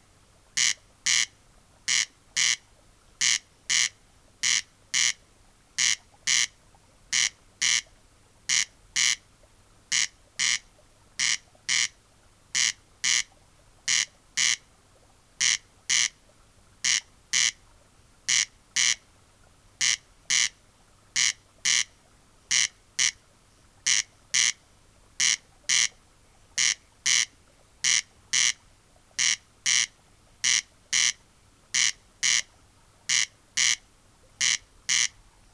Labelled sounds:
Corn Crake (Crex crex)
- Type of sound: song